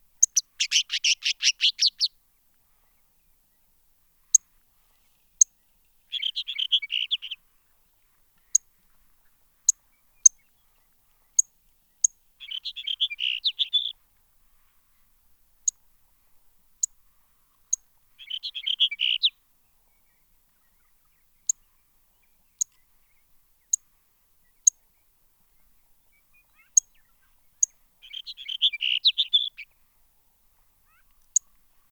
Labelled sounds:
Sagebrush Sparrow (Artemisiospiza nevadensis)
- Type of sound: call
- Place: Oxbow Wildlife Area, Moffat Co., Colorado, United States
- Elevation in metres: 1700
- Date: 2011-05-02 14:00
- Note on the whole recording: agitated calls from one of a pair in response to playback